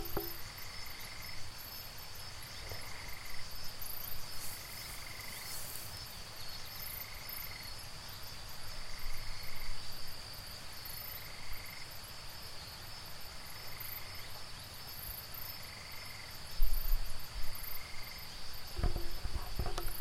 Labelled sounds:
Stiles's Tapaculo (Scytalopus stilesi)
- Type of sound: song
- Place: Vereda la Concepcion, Angostura, Antioquia, Colombia
- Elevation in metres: 1900
- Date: 2016-04-08 05:00
- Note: One individual heard into riparian vegetation near a small creek (forest edge) in a zone where extensive habitat clearing have ocurred. There are just a few forest fragments in the place, many of them not connected each other. Population size couldnt be established due to limited survey time in the place. Perhaps no more than 20 individuals